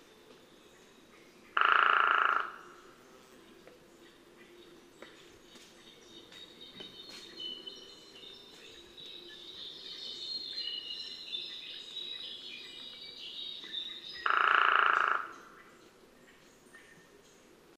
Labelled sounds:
Hairy Woodpecker (Leuconotopicus villosus)
- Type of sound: drumming